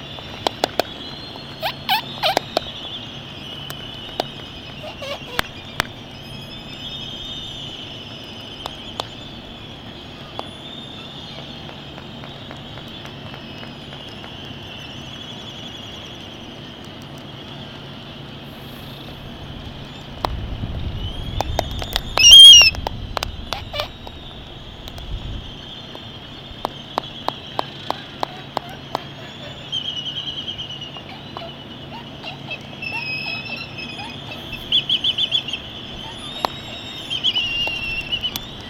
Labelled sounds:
Laysan Albatross (Phoebastria immutabilis)